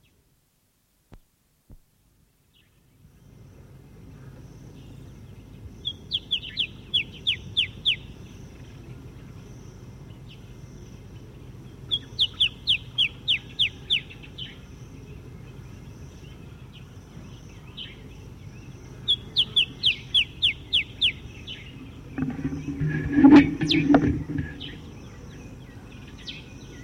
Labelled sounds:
Splendid Sunbird (Cinnyris coccinigastrus)
- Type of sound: song